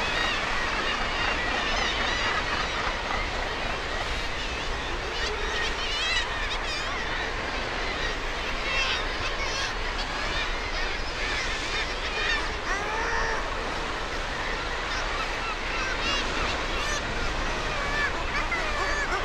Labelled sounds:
Black-legged Kittiwake (Rissa tridactyla)